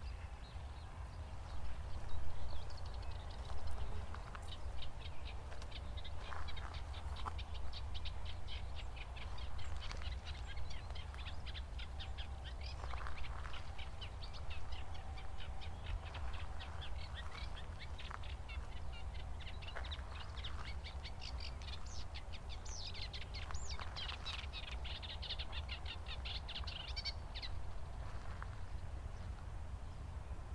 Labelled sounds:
Eurasian Reed Warbler (Acrocephalus scirpaceus)
- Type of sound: song